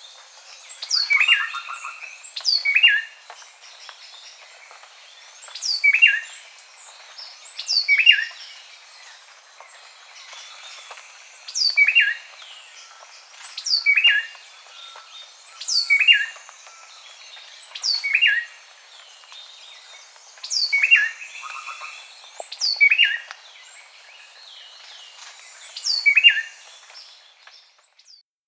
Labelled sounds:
Grey-breasted Wood Wren (Henicorhina leucophrys)
- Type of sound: song